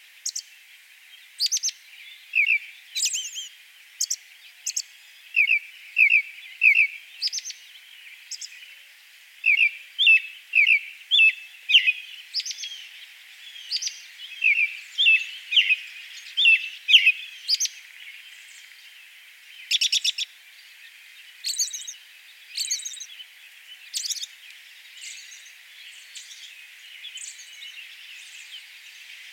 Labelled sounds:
American Robin (Turdus migratorius)
- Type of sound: song